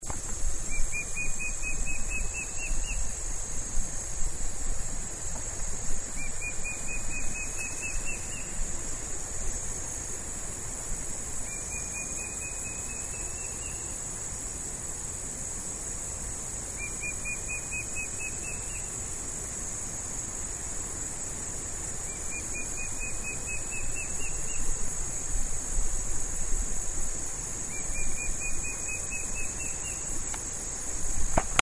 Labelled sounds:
Moluccan Drongo-Cuckoo (Surniculus musschenbroeki)
- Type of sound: song
- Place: Foli, Halmahera, Indonesia
- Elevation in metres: 150
- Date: 2011-08-22 07:40
- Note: The song of this newly recognised species seems to be very consistent most of the time, but see XC89503